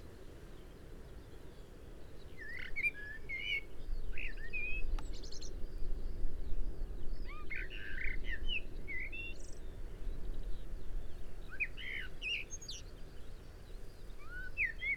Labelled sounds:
Common Blackbird (Turdus merula)
- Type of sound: song